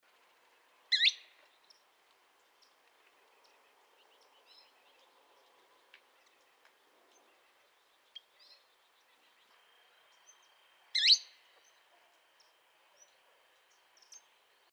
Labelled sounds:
Thick-billed Kingbird (Tyrannus crassirostris)
- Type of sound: call
- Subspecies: pompalis
- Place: Portal, Arizona, United States
- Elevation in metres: 1400
- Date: 2015-05-26 19:04